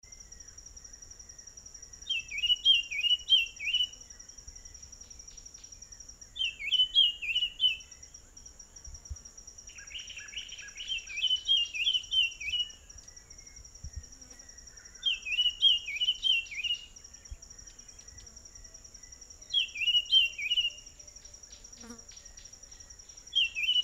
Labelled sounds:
White-browed Scrub Robin (Cercotrichas leucophrys)
- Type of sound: song
- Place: Santa Ambuleia, Angola
- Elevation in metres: 130
- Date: 2019-11-19 11:30